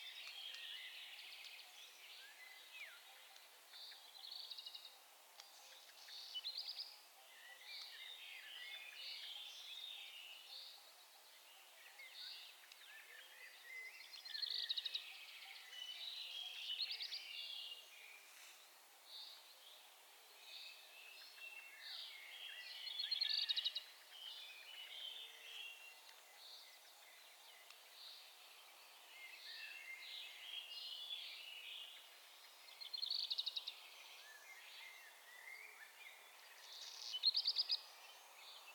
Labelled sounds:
Black Redstart (Phoenicurus ochruros)
- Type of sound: call, song
- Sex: male
- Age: adult
- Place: Arrondissement de Saint-Claude (near Longchaumois), Jura, Bourgogne-Franche-Comté, France
- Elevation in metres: 900
- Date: 2022-05-30 06:00